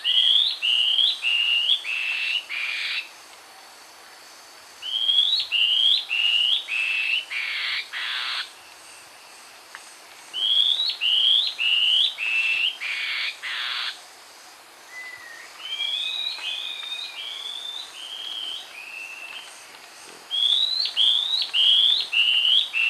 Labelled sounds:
White-throated Antbird (Oneillornis salvini)